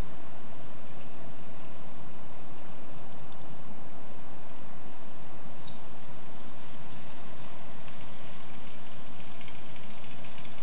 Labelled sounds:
Tawny Owl (Strix aluco)